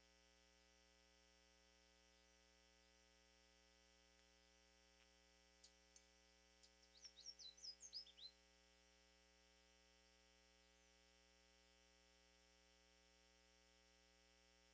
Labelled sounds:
Canada Warbler (Cardellina canadensis)
- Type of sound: song